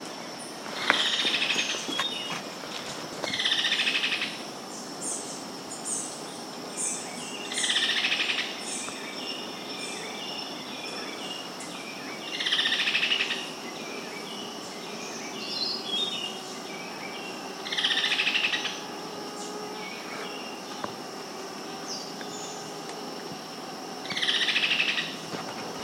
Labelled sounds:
Buff-throated Foliage-gleaner (Automolus ochrolaemus)
- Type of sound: song
- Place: Fortuna Forest Reserve, Chiriquí, Panama
- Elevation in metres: 1400
- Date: 2012-08-25
- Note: no idea, a woodcreeper?